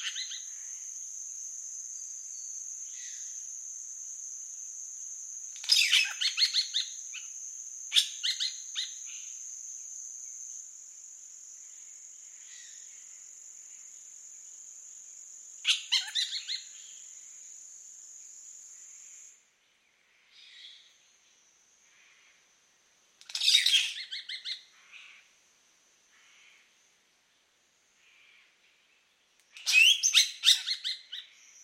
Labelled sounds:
Tooth-billed Bowerbird (Scenopoeetes dentirostris)
- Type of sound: song